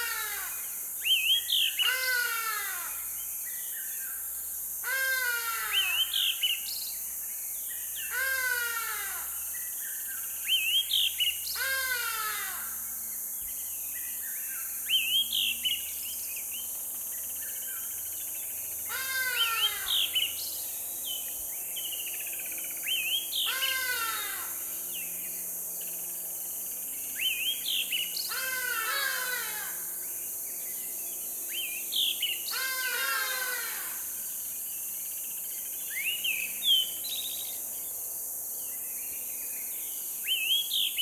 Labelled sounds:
Kurrichane Thrush (Turdus libonyana)
- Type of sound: song